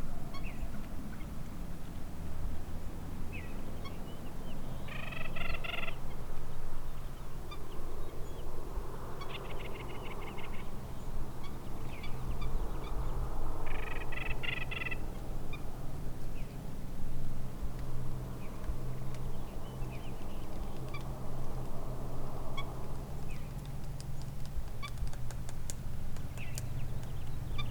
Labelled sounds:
White-breasted Nuthatch (Sitta carolinensis)
- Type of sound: call
- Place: Walker Ranch, Boulder County, Colorado, United States
- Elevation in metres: 2200
- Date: 2013-03-30 10:31